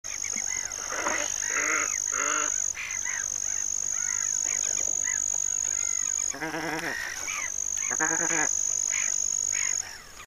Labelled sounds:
Glossy Ibis (Plegadis falcinellus)
- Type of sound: flight call
- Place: brazo del este, sevilla, andalucía, Spain
- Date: 2016-03-29